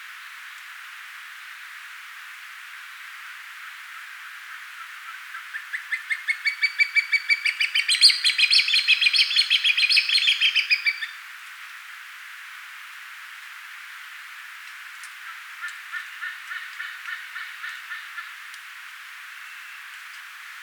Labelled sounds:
Crowned Hornbill (Lophoceros alboterminatus)
- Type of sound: song